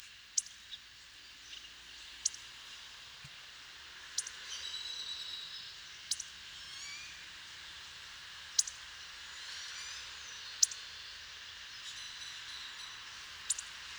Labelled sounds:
Indigo Bunting (Passerina cyanea)
- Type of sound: call
- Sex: male
- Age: adult
- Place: Coyoacán (near Ciudad de México), Ciudad de México, Mexico
- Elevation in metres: 2200
- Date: 2021-05-17 11:30